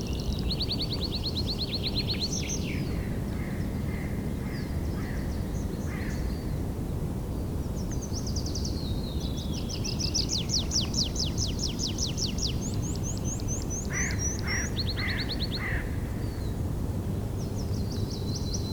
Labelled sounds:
Tree Pipit (Anthus trivialis)
- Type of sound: song